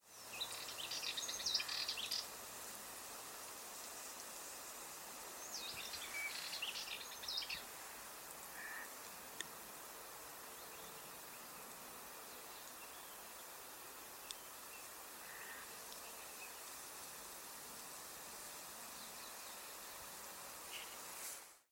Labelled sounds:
Sardinian Warbler (Curruca melanocephala)
- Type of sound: song
- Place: Praia do Forte do Cão, Caminha, Viana do Castelo, Portugal
- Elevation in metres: 0
- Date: 2022-04-02 12:37